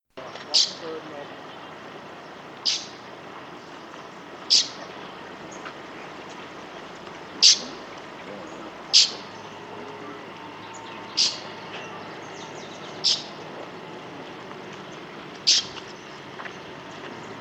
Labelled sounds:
San Cristobal Mockingbird (Mimus melanotis)
- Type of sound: call
- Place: El Progreso, San Cristobal, Galapagos, Ecuador
- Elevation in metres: 220
- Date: 2012-11-18 07:50
- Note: Call from bird of a pair. In secondary habitat along the main road